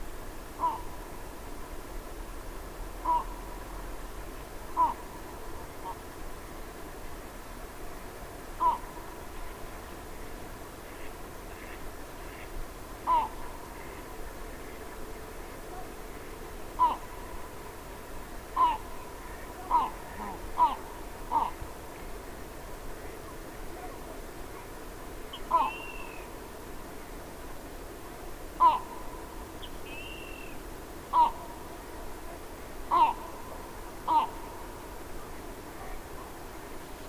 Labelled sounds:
Eurasian Bittern (Botaurus stellaris)
- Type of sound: nocturnal flight call
- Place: Gmina Żytno, Powiat radomszczański, województwo łódzkie, Poland
- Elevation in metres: 220
- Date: 2020-04-12 19:30